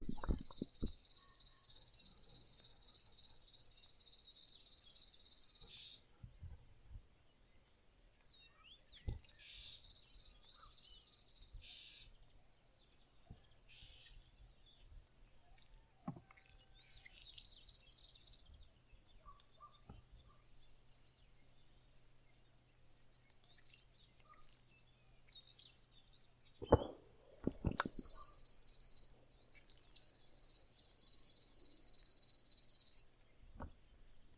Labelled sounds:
River Warbler (Locustella fluviatilis)
- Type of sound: song
- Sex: male
- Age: adult
- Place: Gmina Koniecpol (near Kuźnica Grodziska), częstochowski, Śląskie, Poland
- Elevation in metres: 220
- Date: 2021-06-06 05:30